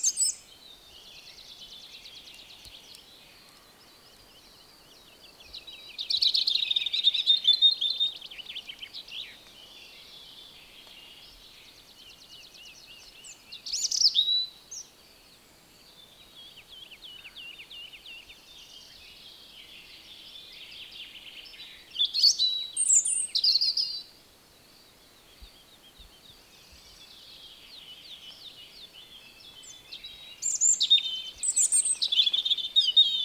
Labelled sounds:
European Robin (Erithacus rubecula)
- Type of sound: song